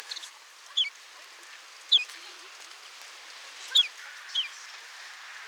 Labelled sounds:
Lapland Longspur (Calcarius lapponicus)
- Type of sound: flight call
- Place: Héliport CROSS Gris Nez (near Audinghen), Pas-de-Calais, Hauts-de-France, France
- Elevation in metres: 50
- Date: 2020-10-03 11:00